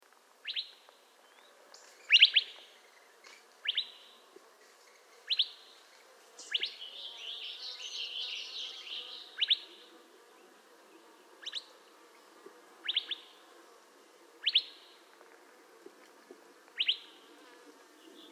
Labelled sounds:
Curve-billed Thrasher (Toxostoma curvirostre)
- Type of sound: call, song
- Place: Gillespie Wash, Graham County, Arizona, United States
- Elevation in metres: 1300
- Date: 2020-08-02 17:35